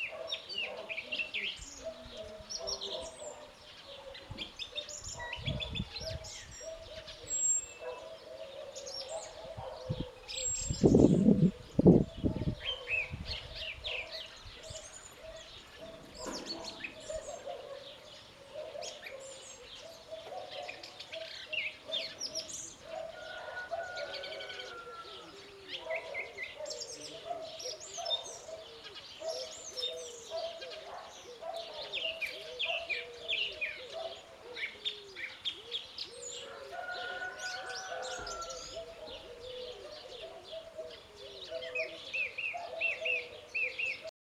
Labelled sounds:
Song Thrush (Turdus philomelos)
- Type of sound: song